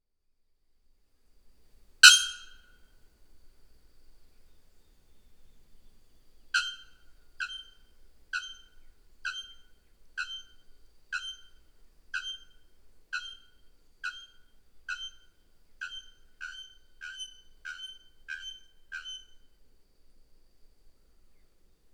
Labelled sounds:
Bare-throated Bellbird (Procnias nudicollis)
- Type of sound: song
- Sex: male
- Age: adult
- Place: Poções, Bahia, Brazil
- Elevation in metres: 1000
- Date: 2021-06-25 10:37